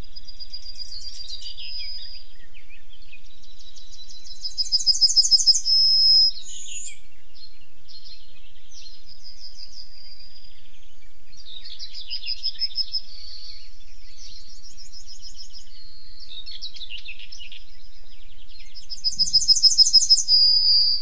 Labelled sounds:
Yellowhammer (Emberiza citrinella)
- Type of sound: song